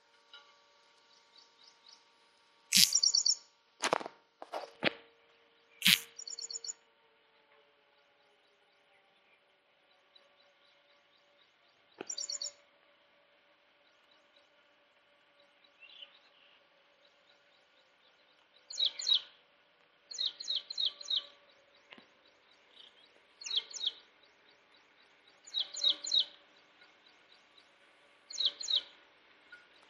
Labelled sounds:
Ashy Prinia (Prinia socialis)